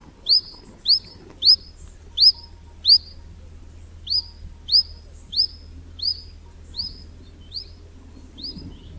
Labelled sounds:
Common Chiffchaff (Phylloscopus collybita)
- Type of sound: call
- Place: Monte Labbro, Arcidosso, Grosseto, Italy
- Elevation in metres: 900
- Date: 2008-09-17 19:00
- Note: A slightly atypical call